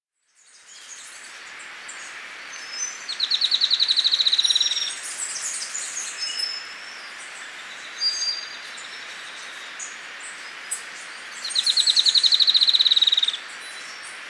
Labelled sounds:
Yellow-breasted Antwren (Herpsilochmus axillaris)
- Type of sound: song
- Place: Manu Andean Slope, Cuzco, Peru
- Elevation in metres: 1000
- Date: 1995-06-29 09:00
- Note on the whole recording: ID certainty 100%. (Archiv. tape 29 side A track 1 seq. B)